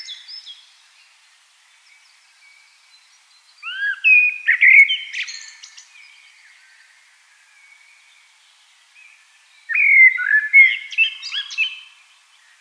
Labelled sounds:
Common Blackbird (Turdus merula)
- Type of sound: song